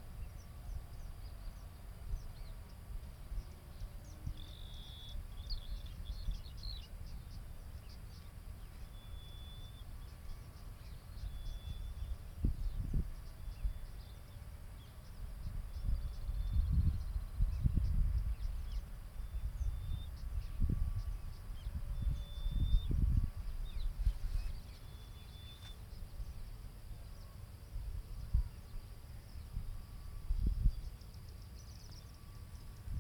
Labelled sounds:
Ashy-crowned Sparrow-Lark (Eremopterix griseus)